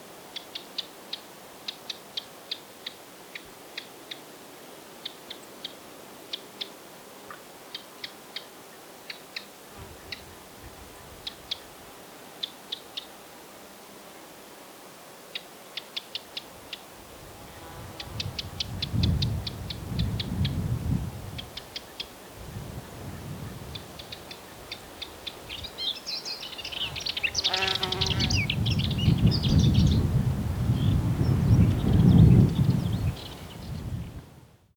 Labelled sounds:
Subalpine Warbler (Sylvia cantillans)